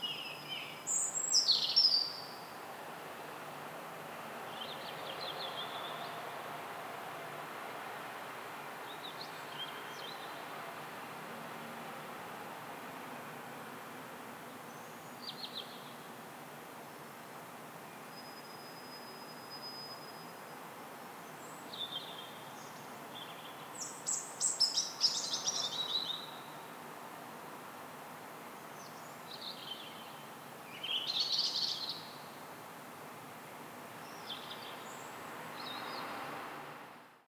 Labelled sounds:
European Robin (Erithacus rubecula)
- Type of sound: song